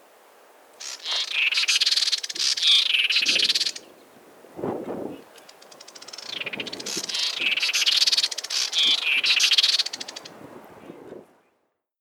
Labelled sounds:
Apolinar's Wren (Cistothorus apolinari)
- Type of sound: song
- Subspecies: hernandezi
- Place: Paramo de Sumapaz, Colombia
- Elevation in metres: 3800
- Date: 2019-03-08 11:00